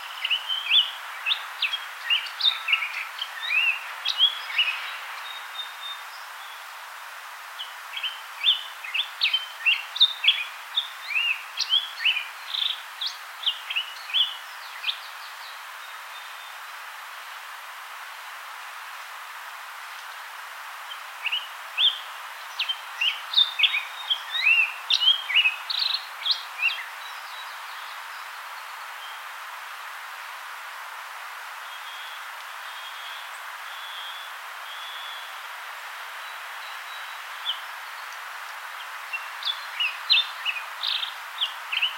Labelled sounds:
Black-headed Grosbeak (Pheucticus melanocephalus)